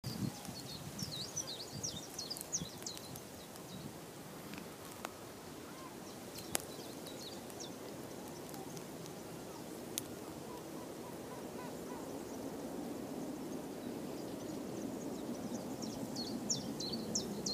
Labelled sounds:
Common Chiffchaff (Phylloscopus collybita)
- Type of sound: song
- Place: near Mirador de Cal Malet, Delta del Llobregat, Barcelona, Catalunya, Spain
- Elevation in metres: 0
- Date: 2016-02-25 11:00